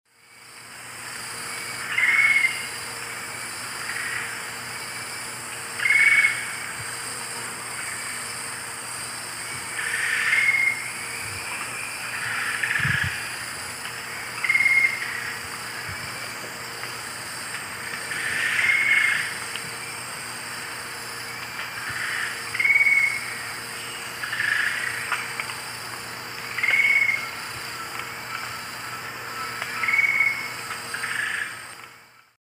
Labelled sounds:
Zimmer's Tody-Tyrant (Hemitriccus minimus)
- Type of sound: song
- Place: Loreto: 'Yavari Camp 1', ca. 30 km NE of Colonia Angamos, Peru
- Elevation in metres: 120